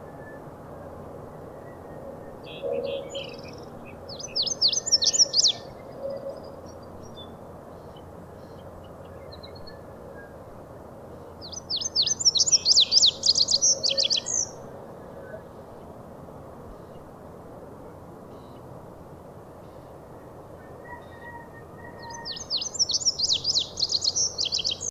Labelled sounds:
Indigo Bunting (Passerina cyanea)
- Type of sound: song